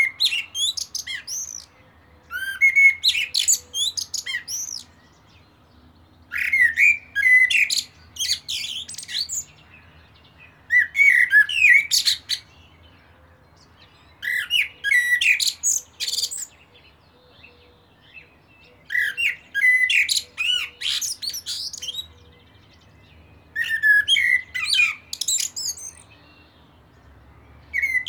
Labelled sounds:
Common Blackbird (Turdus merula)
- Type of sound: song